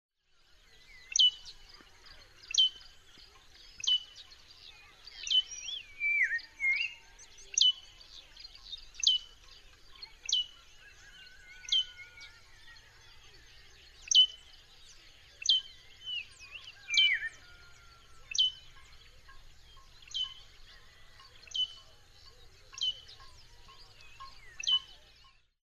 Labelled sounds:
Singing Cisticola (Cisticola cantans)
- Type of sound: song
- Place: Farmland west of Soroti, Uganda
- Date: 2022-06-15 06:30